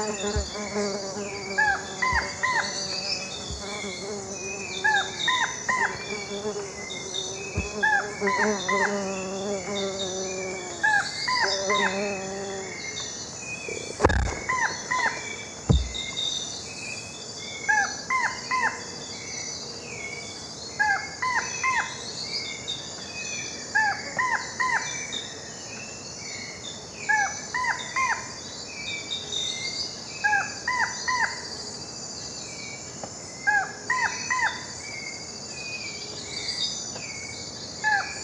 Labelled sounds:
Lined Forest Falcon (Micrastur gilvicollis)
- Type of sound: song